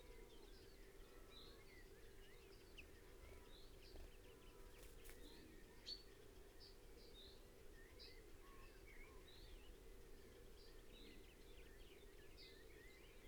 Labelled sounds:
Willow Warbler (Phylloscopus trochilus)
- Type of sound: song